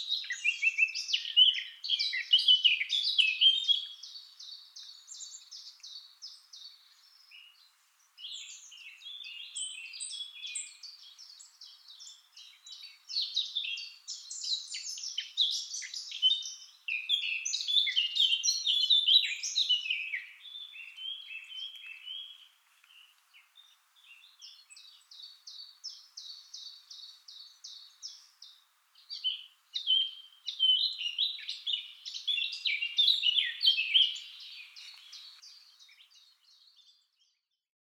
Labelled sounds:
Eurasian Blackcap (Sylvia atricapilla)
- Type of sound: song